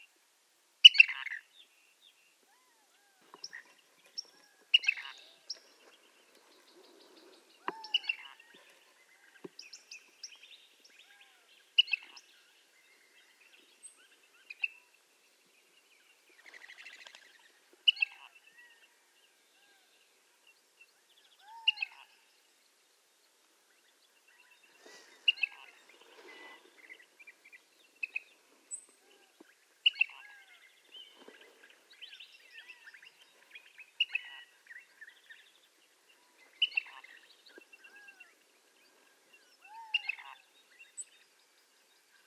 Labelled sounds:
Ash-throated Flycatcher (Myiarchus cinerascens)